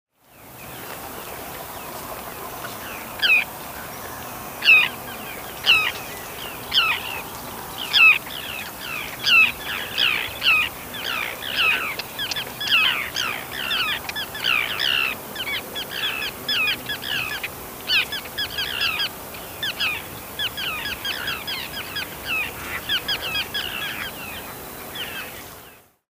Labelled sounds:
Forster's Tern (Sterna forsteri)
- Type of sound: flight call
- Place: Otay Lakes, San Diego Co., California, United States
- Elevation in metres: 140
- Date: 2015-05-03 08:38
- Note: a few birds in flight over lake